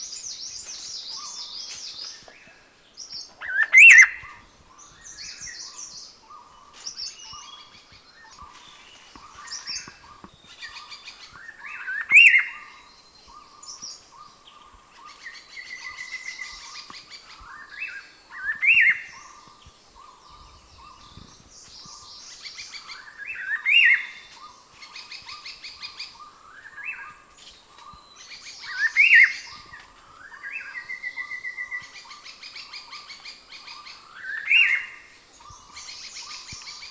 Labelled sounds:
Silver-eared Laughingthrush (Trochalopteron melanostigma)
- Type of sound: song
- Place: Doi Lang, near Upper Army Checkpoint, Thailand
- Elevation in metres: 2000
- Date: 2014-02-27 08:00